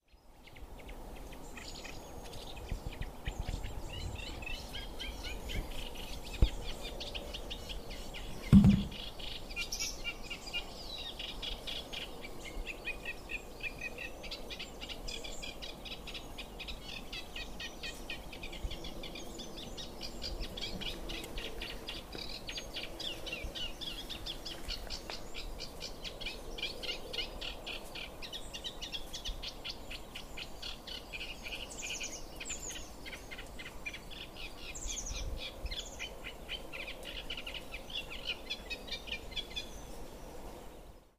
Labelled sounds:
Eurasian Reed Warbler (Acrocephalus scirpaceus)
- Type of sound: song
- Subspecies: scirpaceus
- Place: Lurgan, Craigavon, Northern Ireland, United Kingdom
- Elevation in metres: 10
- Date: 2014-08-07 09:30
- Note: Bird singing concealed in reedbed; heard from nearby path